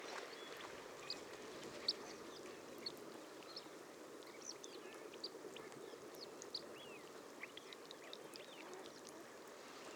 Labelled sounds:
Little Stint (Calidris minuta)
- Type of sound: flight call
- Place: Zavkhan, Uvs, Mongolia
- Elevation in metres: 1100
- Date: 2022-09-05 18:30